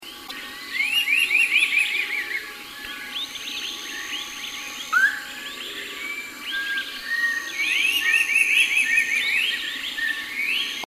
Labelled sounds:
Red-billed Scythebill (Campylorhamphus trochilirostris)
- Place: Fazenda Renova, Taguatinga, Tocantins, Brazil
- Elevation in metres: 480
- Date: 2019-11-01 05:30